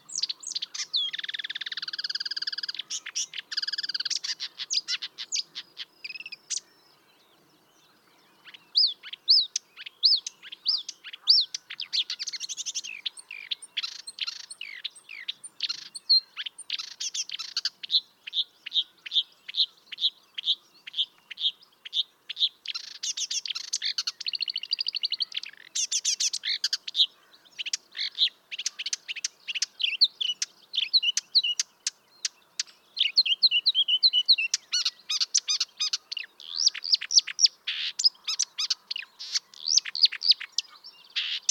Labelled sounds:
Marsh Warbler (Acrocephalus palustris)
- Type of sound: song